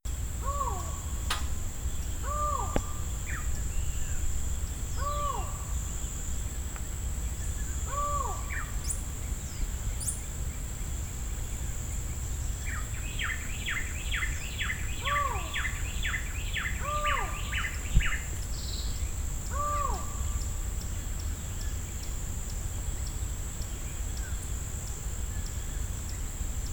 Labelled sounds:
Collared Forest Falcon (Micrastur semitorquatus)
- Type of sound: song
- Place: Finca Bayano (La Jagua Marsh), Panama
- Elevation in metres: 0
- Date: 2017-06-05 07:00
- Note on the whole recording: This recording includes both types of this species' songs: singles (e.g., 0:00 and following) and series (e.g., 0:56) Recording was edited for length and normalized to -3dB